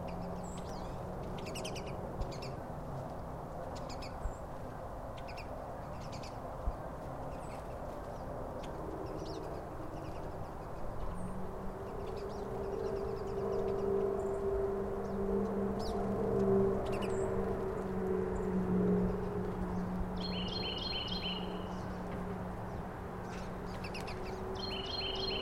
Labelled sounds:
Pine Siskin (Spinus pinus)